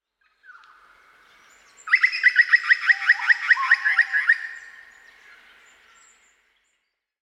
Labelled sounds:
Grey Butcherbird (Cracticus torquatus)
- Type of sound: song
- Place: Warrumbungle National Park, New South Wales, Australia
- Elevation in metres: 460
- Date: 2015-03-31 07:30